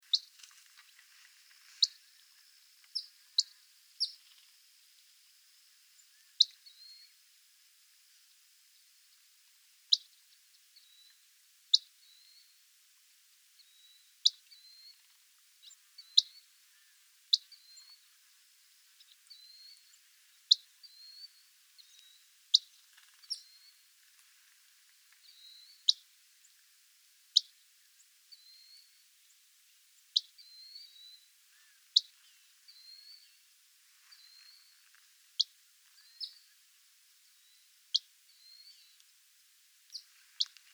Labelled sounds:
American Grey Flycatcher (Empidonax wrightii)
- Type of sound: call
- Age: adult
- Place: San Simon Cienega, Cochise County, Arizona, United States
- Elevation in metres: 1100
- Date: 2019-09-28 07:33
- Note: calling from one meter up in a salt cedar (tamarisk); migrant or possibly wintering bird